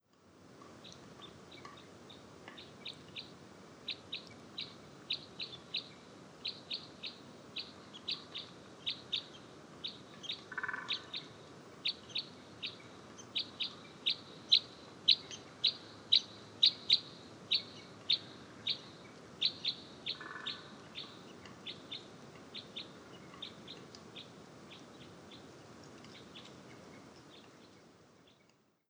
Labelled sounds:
Red Crossbill (Loxia curvirostra)
- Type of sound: flight call
- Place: Överrödå, Umeå, Västerbottens län, Sweden
- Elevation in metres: 280
- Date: 2022-01-22 09:00